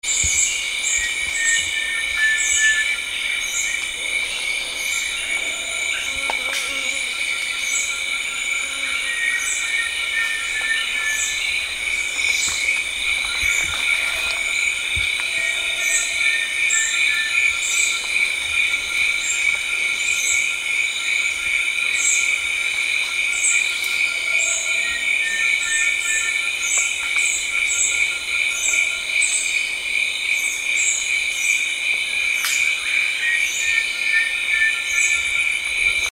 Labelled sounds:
Yellow Longbill (Macrosphenus flavicans)
- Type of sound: song
- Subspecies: flavicans
- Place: Korup National Park, Cameroon
- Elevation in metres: 100
- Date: 2012-03-29
- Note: Distant bird, filtered for loads of bug noise